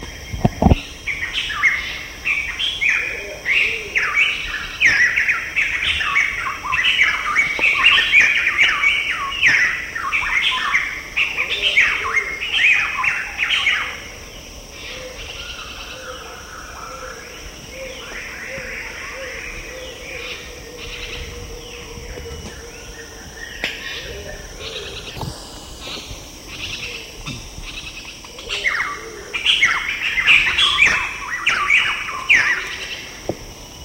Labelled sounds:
Northern Variable Pitohui (Pitohui kirhocephalus)
- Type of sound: song
- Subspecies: meyeri
- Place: Waropen Atas, Papua, Indonesia
- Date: 2007-05-12 08:20